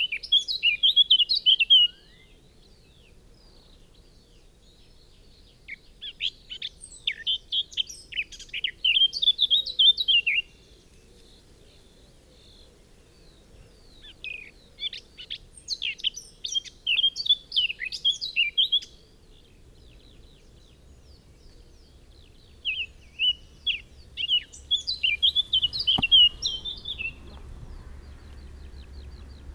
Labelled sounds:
Eurasian Blackcap (Sylvia atricapilla)
- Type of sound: song